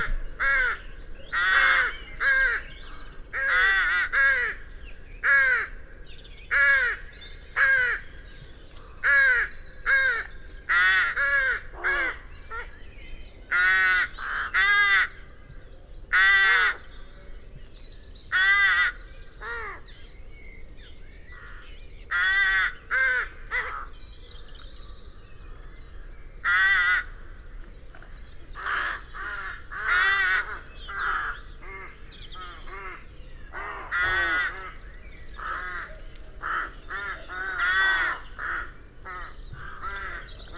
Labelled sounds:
Rook (Corvus frugilegus)
- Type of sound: call, song
- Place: Ireland (near Buttevant), Cork, County Cork, Ireland
- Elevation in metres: 90
- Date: 2021-04-05 9:00
- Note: Vocalisations from a busy rookery